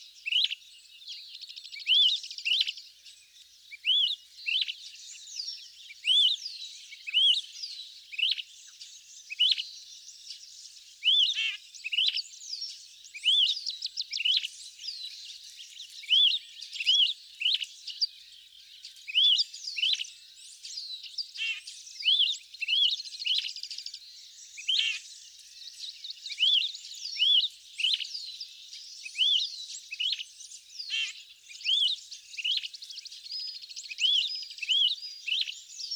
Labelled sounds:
Pileated Flycatcher (Xenotriccus mexicanus)
- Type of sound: dawn song